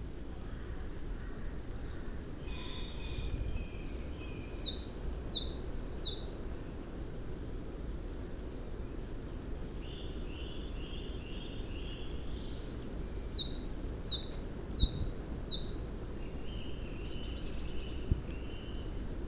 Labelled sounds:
Common Chiffchaff (Phylloscopus collybita)
- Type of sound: song